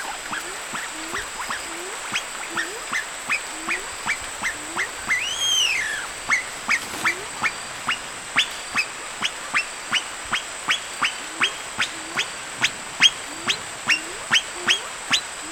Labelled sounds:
Black Curassow (Crax alector)